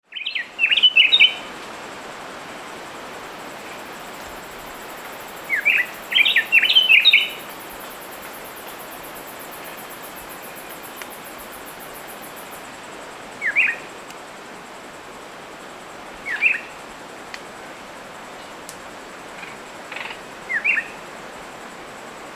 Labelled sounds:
Grey-breasted Wood Wren (Henicorhina leucophrys)
- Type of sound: song
- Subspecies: composita
- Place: Cusuco National Park, Honduras
- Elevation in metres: 1580
- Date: 2012-07-08 07:30
- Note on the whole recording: Distance from mic- c 10m, low in understory